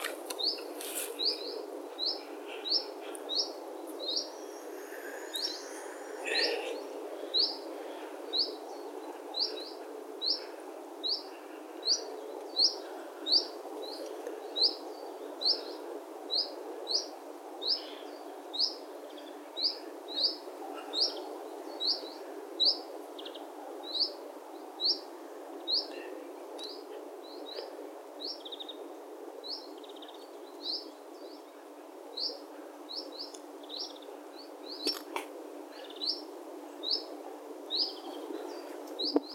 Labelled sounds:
Common Chiffchaff (Phylloscopus collybita)
- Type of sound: call
- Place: Bobingen / Schwettinger -in Bayern, Germany
- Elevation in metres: 516
- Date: 2018-09-26